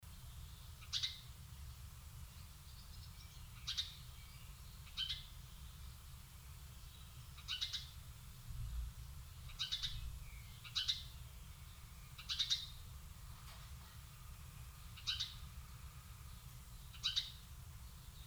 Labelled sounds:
House Sparrow (Passer domesticus)
- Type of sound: call
- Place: Córdoba, Córdoba, Andalucía, Spain
- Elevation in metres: 110
- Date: 2018-04-15